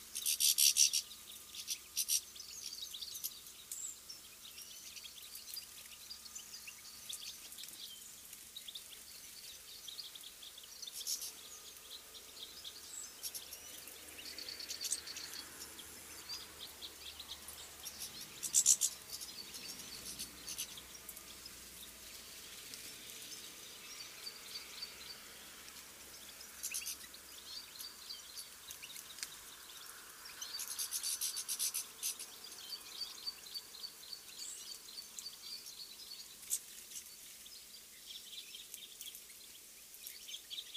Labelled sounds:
European Goldfinch (Carduelis carduelis)